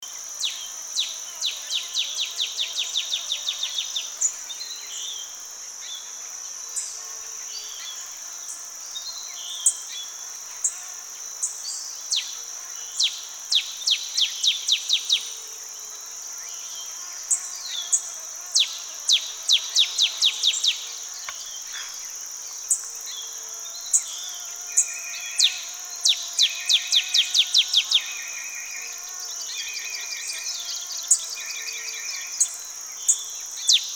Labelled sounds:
Olive Sparrow (Arremonops rufivirgatus)
- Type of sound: song
- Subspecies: rufivirgatus
- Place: south of Santa María Jacatepec, Oaxaca, Mexico
- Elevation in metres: 80
- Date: 2015-04-01 10:01